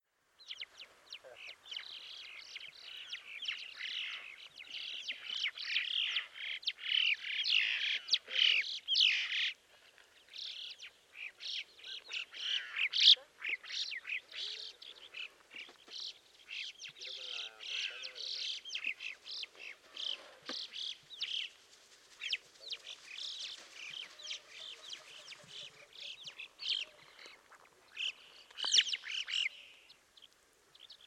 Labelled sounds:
Alpine Chough (Pyrrhocorax graculus)
- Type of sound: call, flight call
- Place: Coll de Pal, Bagà, Catalunya, Spain
- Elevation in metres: 1900
- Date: 2019-12-08 10:00